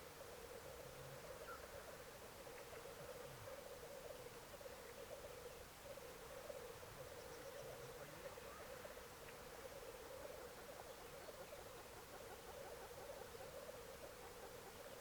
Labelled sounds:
Black Grouse (Lyrurus tetrix)